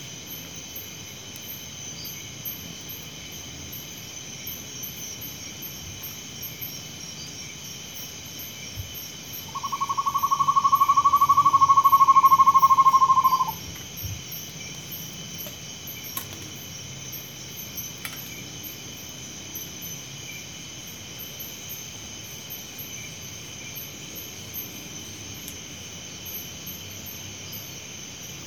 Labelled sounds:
Foothill Screech Owl (Megascops roraimae)
- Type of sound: song
- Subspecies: pallidus
- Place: La Jagua de Ibirico, Cesar, Colombia
- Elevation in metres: 850
- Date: 2021-12-24 18:40